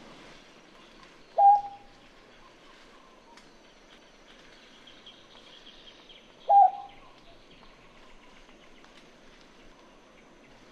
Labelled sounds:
Rufous-headed Ground Roller (Atelornis crossleyi)
- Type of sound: song